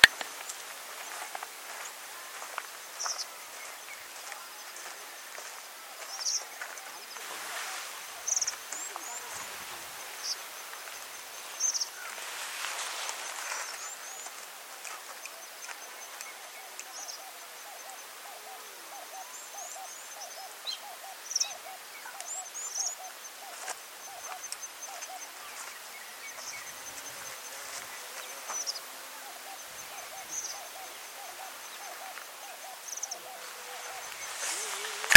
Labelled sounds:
Speckle-fronted Weaver (Sporopipes frontalis)
- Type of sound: call, flight call, song
- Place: Jemma Valley, Ethiopia
- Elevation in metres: 1500
- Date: 2018-11-26 10:30